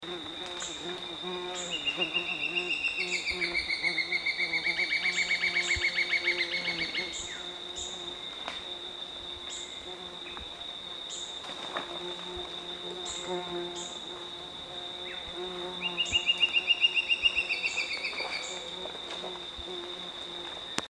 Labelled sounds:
Planalto Woodcreeper (Dendrocolaptes platyrostris)
- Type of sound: song
- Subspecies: platyrostris
- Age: adult
- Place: Sao Jose dos Campos, state of Sao Paulo, Brazil
- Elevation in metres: 700
- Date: 2021-06-04 07:00